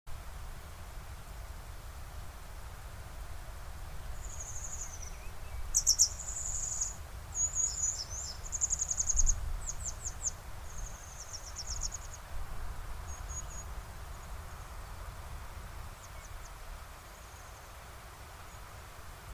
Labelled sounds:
Grey Wagtail (Motacilla cinerea)
- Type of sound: call, song
- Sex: female, male
- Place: Selva de Irati, Spain
- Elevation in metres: 800
- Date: 2017-04-28
- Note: Dos parejas disputándose un territorio. Quieren anidar en una casa antigua de piedra situada en una pradera abierta en el interior de un bosque de hayas. Cerca se encuentra un río bravo